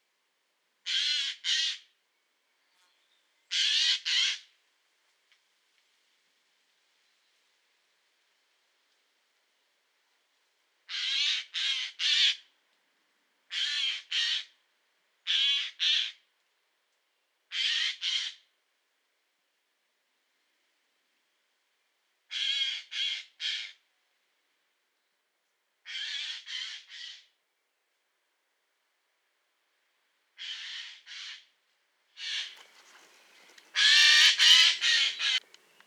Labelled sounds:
Eurasian Jay (Garrulus glandarius)
- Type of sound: call